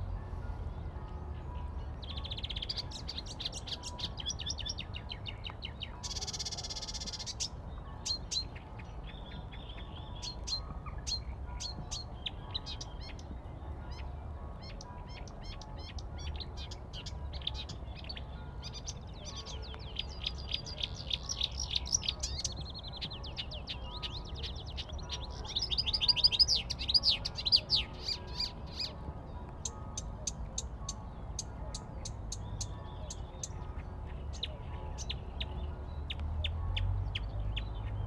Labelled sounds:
Marsh Warbler (Acrocephalus palustris)
- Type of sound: song